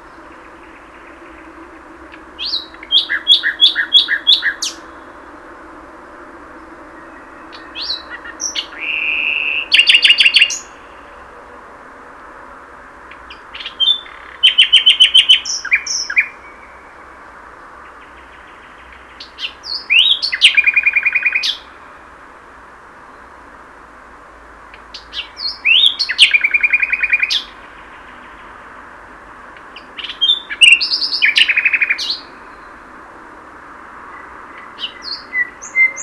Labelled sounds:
Common Nightingale (Luscinia megarhynchos)
- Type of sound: song